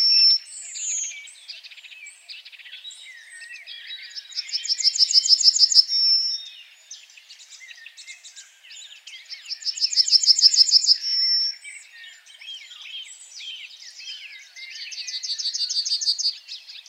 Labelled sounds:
Yellowhammer (Emberiza citrinella)
- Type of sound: song